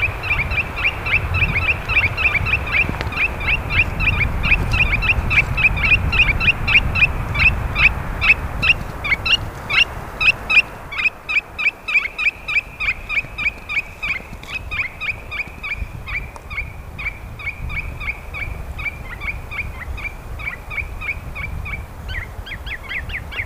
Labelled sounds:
Rufous-bellied Seedsnipe (Attagis gayi)
- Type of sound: flight call